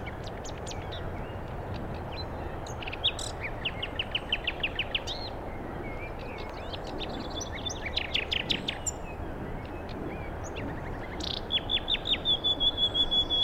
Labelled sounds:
Common Nightingale (Luscinia megarhynchos)
- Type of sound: song